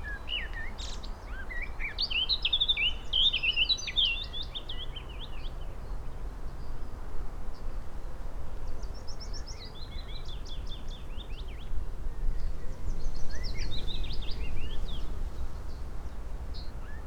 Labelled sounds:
Eurasian Blackcap (Sylvia atricapilla)
- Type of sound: song